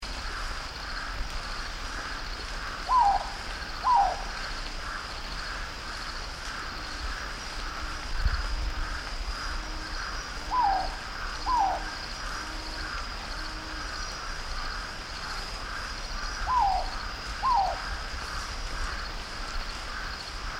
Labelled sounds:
Papuan Boobook (Ninox theomacha)
- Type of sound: song
- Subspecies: theomacha
- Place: Varirata National Park, Central Province, Papua New Guinea
- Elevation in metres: 750
- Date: 1996-08-19 05:00